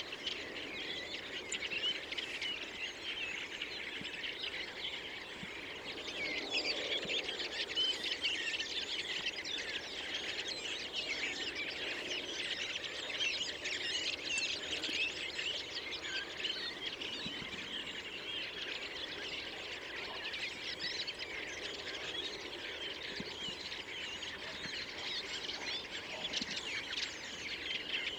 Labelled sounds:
Redwing (Turdus iliacus)